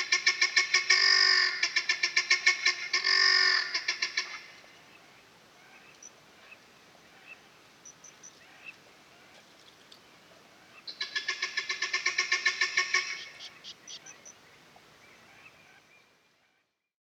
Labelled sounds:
Helmeted Guineafowl (Numida meleagris)
- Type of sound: alarm call